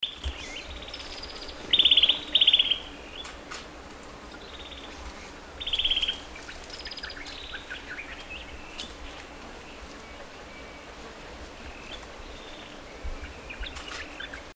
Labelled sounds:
Dark-necked Tailorbird (Orthotomus atrogularis)
- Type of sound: song
- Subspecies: nitidus
- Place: Bo Nok bird blind, Phetchaburi, Thailand
- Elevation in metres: 100
- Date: 2012-01-23
- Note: Two birds circling the hide